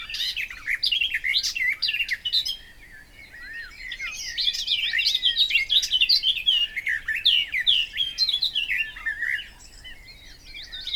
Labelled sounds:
Garden Warbler (Sylvia borin)
- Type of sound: song